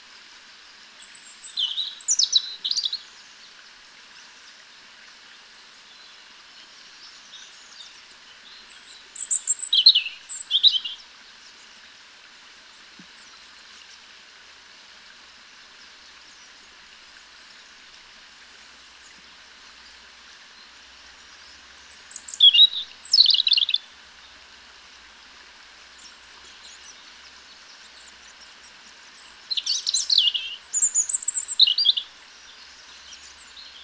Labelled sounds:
European Robin (Erithacus rubecula)
- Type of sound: song